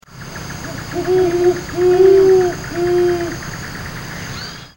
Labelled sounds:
Great Horned Owl (Bubo virginianus)
- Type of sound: song
- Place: Abobral river, Mato Grosso do Sul State, Brazil
- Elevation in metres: 90